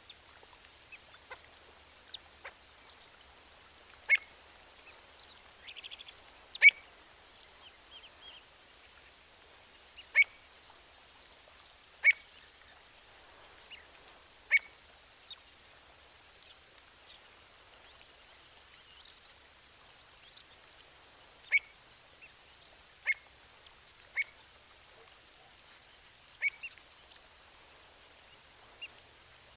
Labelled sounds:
Pied Avocet (Recurvirostra avosetta)
- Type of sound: call